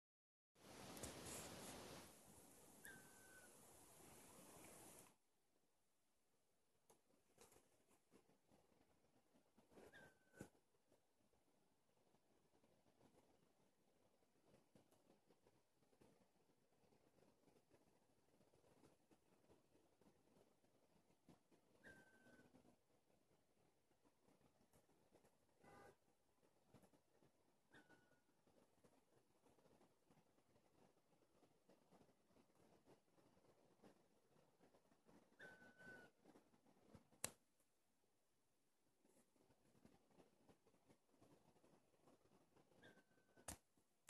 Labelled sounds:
Black Woodpecker (Dryocopus martius)
- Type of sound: call
- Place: La Cerdanya (near Lles de Cerdanya), Lérida, Cataluña, Spain
- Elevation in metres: 1500
- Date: 2016-12-08 16:30